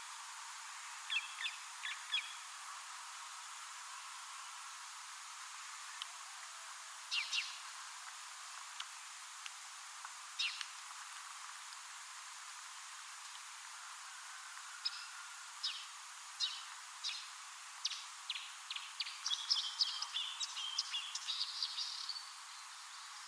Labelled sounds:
Marsh Warbler (Acrocephalus palustris)
- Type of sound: song